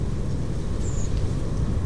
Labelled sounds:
Redwing (Turdus iliacus)
- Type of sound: flight call, nocturnal flight call
- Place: Great Britain (near Hunmanby), North Yorkshire, England, United Kingdom
- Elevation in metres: 60
- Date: 2021-02-09 23:00